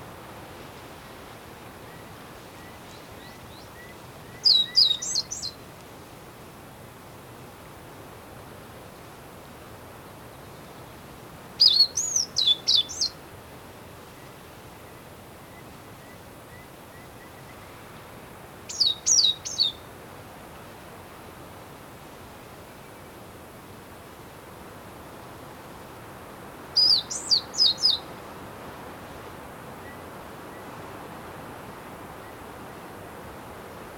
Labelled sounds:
Pale-naped Brushfinch (Atlapetes pallidinucha)
- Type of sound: song
- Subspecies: papallactae
- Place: Zamora-Chinchipe: e-slope Cerro Toledo, Ecuador
- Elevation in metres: 2900
- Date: 2005-09-11 07:30